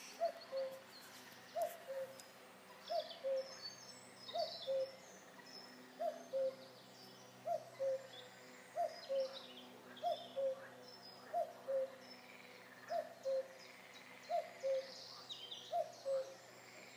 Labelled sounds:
Common Cuckoo (Cuculus canorus)
- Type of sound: song
- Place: Annequin, Pas-de-Calais, Hauts-de-France, France
- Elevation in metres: 20
- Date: 2014-05-18 10:30